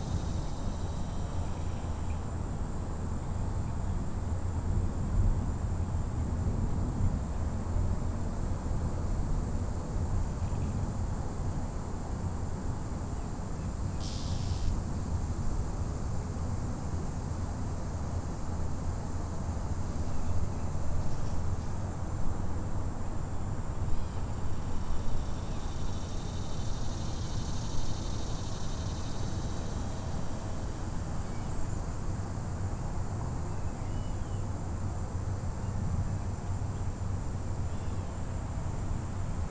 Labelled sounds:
Blue Jay (Cyanocitta cristata)
- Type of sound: call